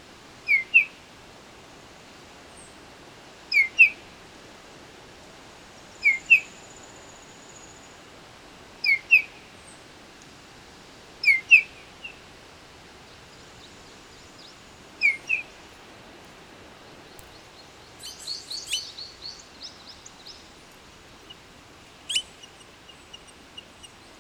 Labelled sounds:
Orange Bullfinch (Pyrrhula aurantiaca)
- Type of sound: call